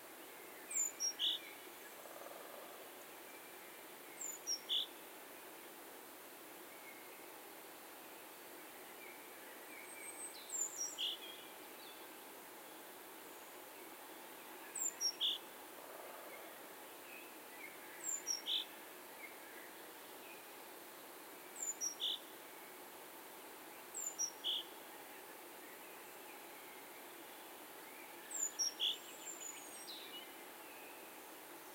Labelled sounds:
Great Tit (Parus major)
- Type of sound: song
- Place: Dubrava, Brescki rajon, Brest Region, Belarus
- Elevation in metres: 160
- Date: 2023-04-24 20:24